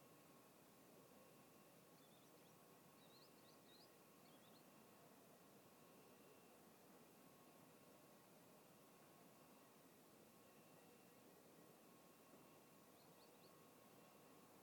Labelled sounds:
Green Sandpiper (Tringa ochropus)
- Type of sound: nocturnal flight call
- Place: Pó, Bombarral, Leiria, Portugal
- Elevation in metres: 40
- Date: 2020-09-07 00:40